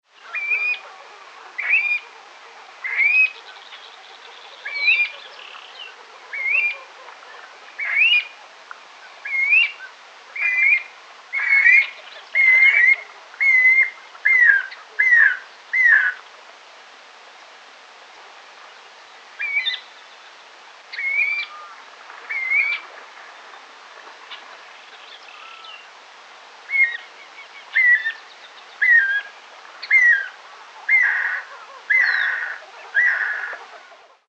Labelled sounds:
Guira Cuckoo (Guira guira)
- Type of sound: song
- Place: Saladillo, Buenos Aires, Argentina